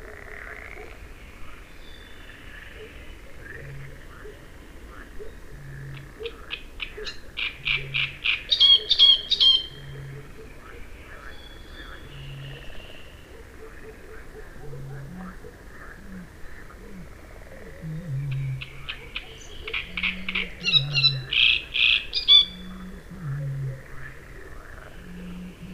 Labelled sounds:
Great Reed Warbler (Acrocephalus arundinaceus)
- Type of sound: song